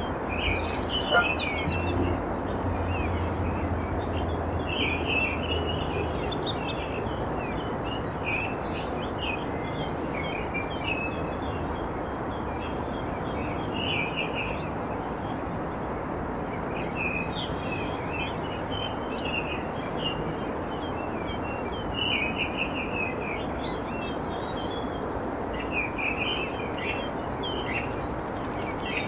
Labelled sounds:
Canada Goose (Branta canadensis)
- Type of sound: call